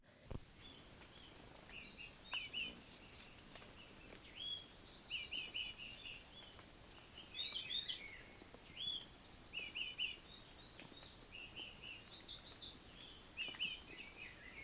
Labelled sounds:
Orange-bellied Euphonia (Euphonia xanthogaster)
- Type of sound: song
- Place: Nariño, Ricaurte, Reserva Natural La Planada, Al sur de Ricaurte, Colombia
- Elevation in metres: 1800
- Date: 1992-06-21